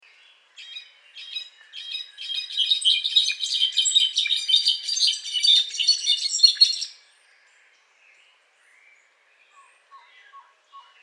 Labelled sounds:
Brown-backed Solitaire (Myadestes occidentalis)
- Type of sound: song
- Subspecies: occidentalis
- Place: Reserva Ecológica Sierra de San Juan--La Noria, Nayarit, Mexico
- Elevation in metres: 1200
- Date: 2019-04-24 10:48